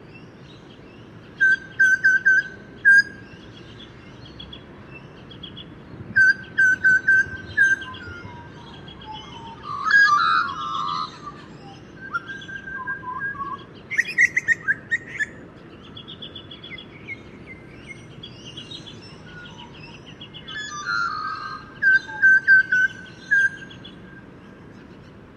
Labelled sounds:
Grey Butcherbird (Cracticus torquatus)
- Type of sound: Territorial Song
- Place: Gilpin Park, Brunswick, Victoria, Australia
- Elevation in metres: 65
- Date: 2010-02-13
- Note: A second Grey Butcherbird can be heard calling in the distance